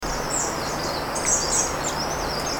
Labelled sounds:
White-browed Jungle Flycatcher (Vauriella insignis)
- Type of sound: song
- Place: Mount Polis, Luzon, Philippines
- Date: 2009-11-29
- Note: The very short shtck! halfway through the cut. Certain ID